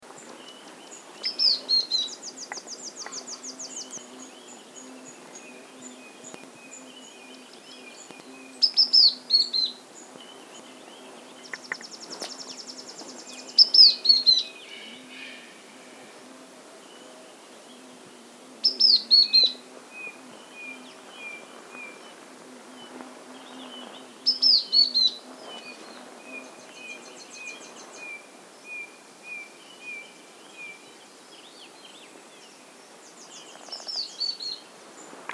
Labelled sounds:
Chinese Fulvetta (Fulvetta striaticollis)
- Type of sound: song
- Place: Wolong-Balangshan Rd, bends below tunnel, Sichuan, China
- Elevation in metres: 3000
- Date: 2013-05-28 16:22
- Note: Probably the same bird as on XC161118